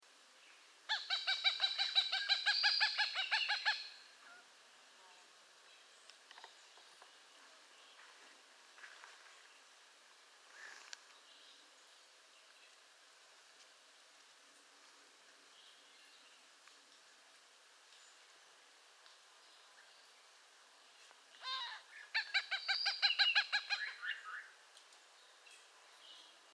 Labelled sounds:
Cooper's Hawk (Accipiter cooperii)
- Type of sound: call
- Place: Reserva Ecológica Sierra de San Juan--La Noria, Nayarit, Mexico
- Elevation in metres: 1400
- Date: 2019-04-24 12:48
- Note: adult calling twice in circling flight